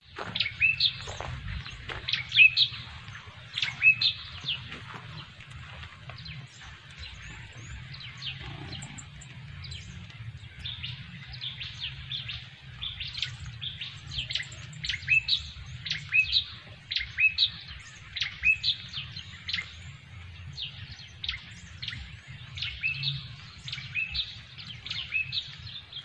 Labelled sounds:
Singing Cisticola (Cisticola cantans)
- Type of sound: call
- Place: Loitokitok forest near the outward bound school, Kenya
- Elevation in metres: 1800
- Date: 2021-05-12 12:32